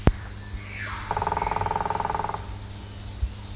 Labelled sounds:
Chestnut Woodpecker (Celeus elegans)
- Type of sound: song
- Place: Pantiacolla Lodge, Manu, Madre de Dios, Peru
- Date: 2001-10-09
- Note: single loud crisp drum. Habitat: Evergreen lowland forest, Terra firme forest. Ref: PC12B518